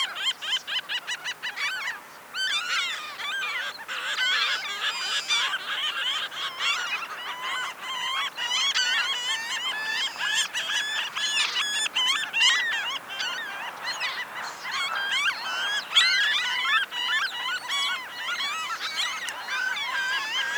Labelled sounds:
Franklin's Gull (Leucophaeus pipixcan)
- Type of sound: call